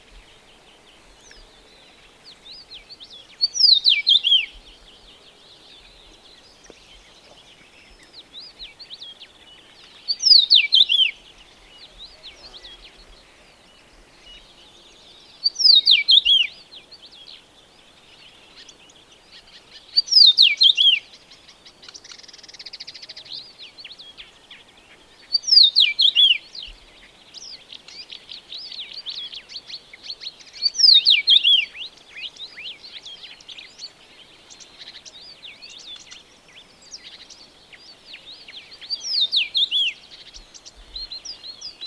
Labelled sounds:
Common Rosefinch (Carpodacus erythrinus)
- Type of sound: song